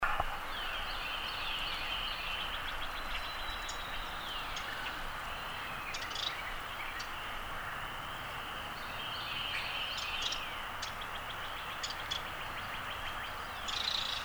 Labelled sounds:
Winter Wren (Troglodytes hiemalis)
- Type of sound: rattle
- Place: Lower Moreland (near Huntingdon Valley), Montgomery, Pennsylvania, United States
- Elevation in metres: 40
- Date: 2013-04-13 09:20